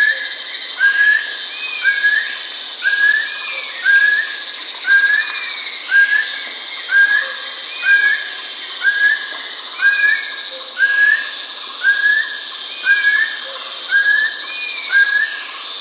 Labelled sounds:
Rufous-collared Kingfisher (Actenoides concretus)
- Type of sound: song